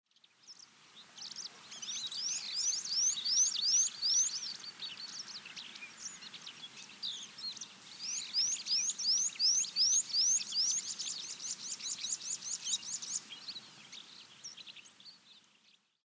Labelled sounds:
Cape Penduline Tit (Anthoscopus minutus)
- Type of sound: song
- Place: Langebaan Country Estate, Western Cape, South Africa
- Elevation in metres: 10
- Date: 2017-06-27 07:30
- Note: At least two birds calling. A little jumbled, with a Yellow Canary refusing to keep quiet for one second. The penduline tit is the high ascending whistled sequence. The second round also has a more aggressive sounding call from a presumed mate or party member